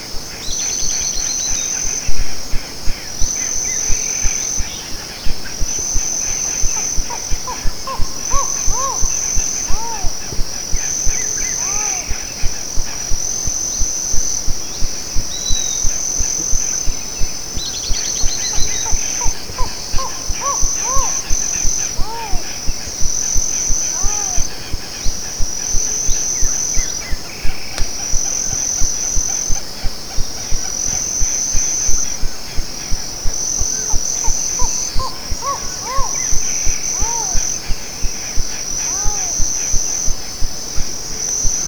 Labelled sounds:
Collared Forest Falcon (Micrastur semitorquatus)
- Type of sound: song